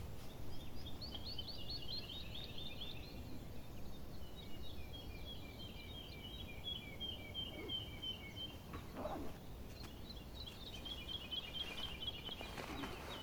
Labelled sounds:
Woodlark (Lullula arborea)
- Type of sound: duet, song
- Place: Altmarkkreis Salzwedel (near Klötze), Sachsen-Anhalt, Germany
- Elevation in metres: 60
- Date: 2021-04-20 07:45
- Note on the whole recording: Audio not modified